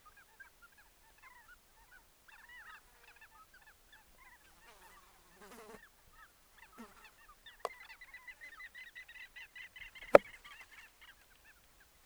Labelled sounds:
Crab-plover (Dromas ardeola)
- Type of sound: call